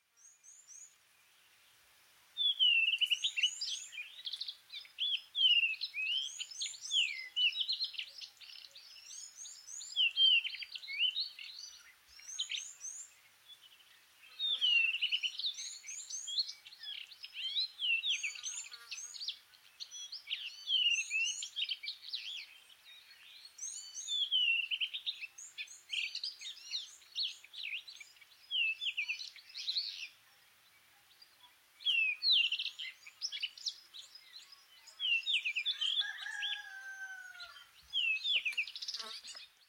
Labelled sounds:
Black Scrub Robin (Cercotrichas podobe)
- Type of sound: song
- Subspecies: podobe
- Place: Toubab Dialaw, Thiès, Senegal
- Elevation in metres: 20
- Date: 2016-04-15 07:30
- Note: Same bird as XC312732 and XC312733